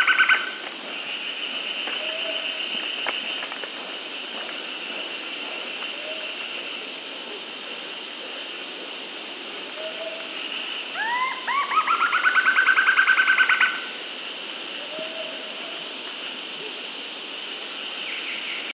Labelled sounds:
Numfor Paradise Kingfisher (Tanysiptera carolinae)
- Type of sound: song